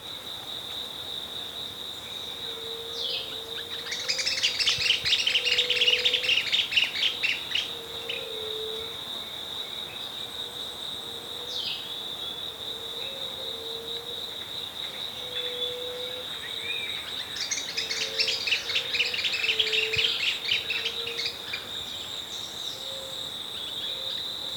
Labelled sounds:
Yellow Tyrannulet (Capsiempis flaveola)
- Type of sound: duet, song
- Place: Quebrada Upaquihua, Peru
- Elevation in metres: 420
- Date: 2013-08-09 09:00
- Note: editing some old recordings. I have no notes about this recording, and no memory. It sounds like a duet of Yellow Tyrannulet, a species I don't remember having seen there. Any help with the id would be welcome!